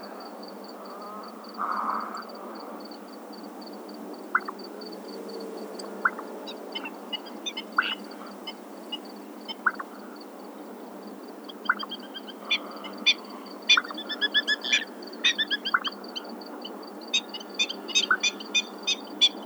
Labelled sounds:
Lichtenstein's Sandgrouse (Pterocles lichtensteinii)